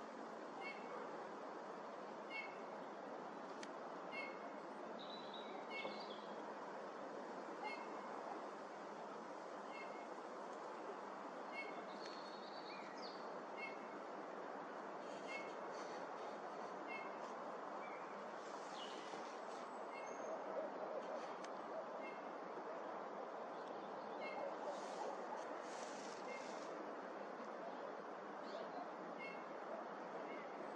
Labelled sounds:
Eurasian Bullfinch (Pyrrhula pyrrhula)
- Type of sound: call